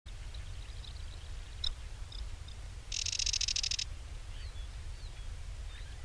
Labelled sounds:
Spectacled Warbler (Curruca conspicillata)
- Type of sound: call
- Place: el planerón, belchite, zaragoza, aragón, Spain
- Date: 2017-04-24